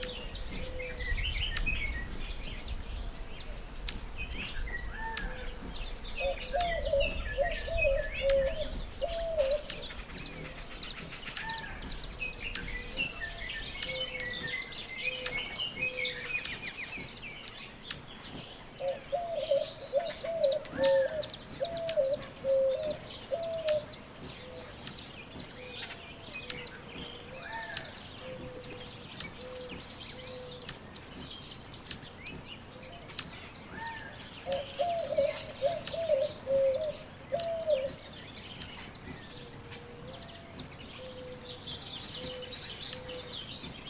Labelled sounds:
Rivoli's Hummingbird (Eugenes fulgens)